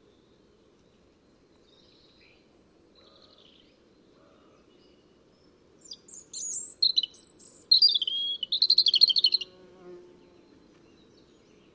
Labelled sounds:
European Robin (Erithacus rubecula)
- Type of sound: song